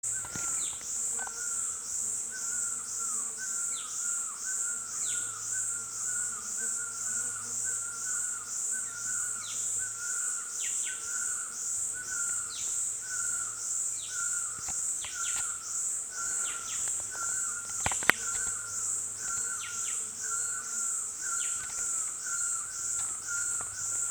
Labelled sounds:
Great Barbet (Psilopogon virens)
- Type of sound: call
- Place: Tatkon, Yamethin, Naypyidaw Union Territory, Myanmar
- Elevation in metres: 440
- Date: 2015-10-27 09:00